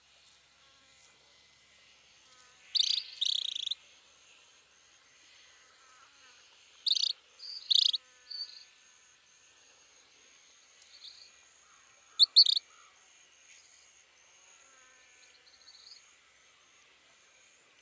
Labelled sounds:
Grey Kingbird (Tyrannus dominicensis)